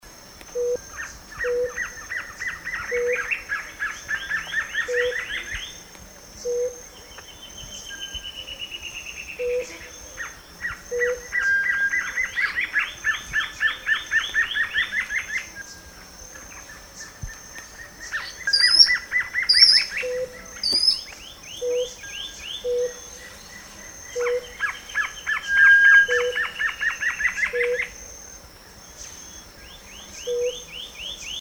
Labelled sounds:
Cinereous Tinamou (Crypturellus cinereus)
- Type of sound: song
- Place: Puerto Lopez, Meta, Colombia
- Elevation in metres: 170
- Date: 2013-03-05 08:30